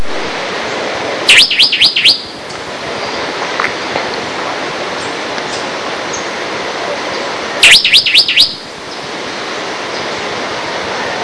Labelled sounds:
San Andres Vireo (Vireo caribaeus)
- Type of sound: call
- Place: San Andres Island, Colombia
- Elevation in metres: 0
- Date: 2004-04-20